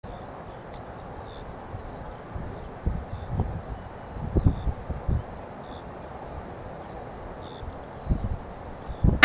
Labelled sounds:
Eurasian Skylark (Alauda arvensis)
- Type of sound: song
- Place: Fano, Provincia di Pesaro e Urbino, Marche, Italy
- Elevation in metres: 20
- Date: 2017-05-01 13:00
- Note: in a great country